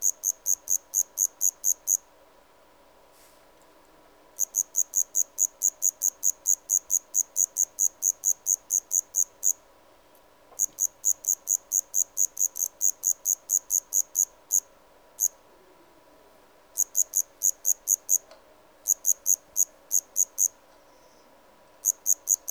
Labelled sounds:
Eumodicogryllus theryi
- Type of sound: calling song